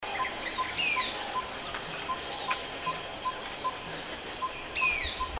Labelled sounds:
Naked-faced Barbet (Gymnobucco calvus)
- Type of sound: call
- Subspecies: calvus
- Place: Mount Cameroon, Cameroon
- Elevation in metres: 1300
- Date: 2012-03-27
- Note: A pair was found nesting along the trail bringing food to nestlings poking out of a hole. The adult was on a vine sitting across the trail